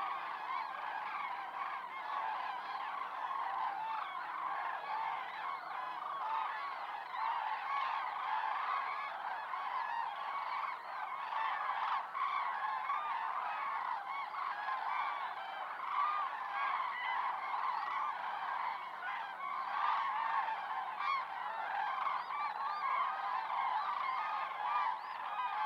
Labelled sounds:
Common Crane (Grus grus)